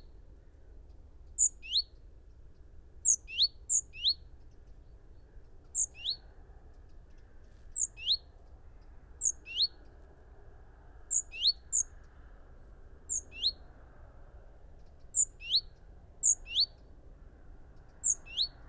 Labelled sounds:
Great Tit (Parus major)
- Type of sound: call